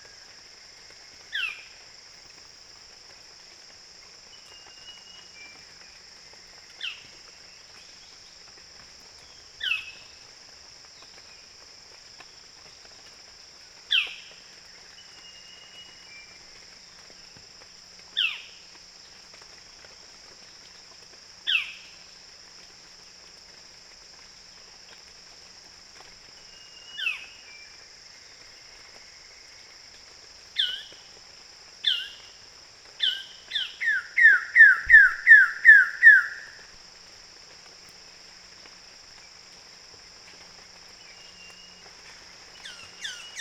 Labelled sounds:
Wilson's Bird-of-paradise (Diphyllodes respublica)
- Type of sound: song